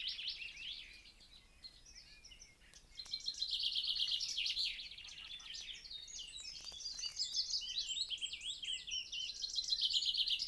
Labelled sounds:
Common Chaffinch (Fringilla coelebs)
- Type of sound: song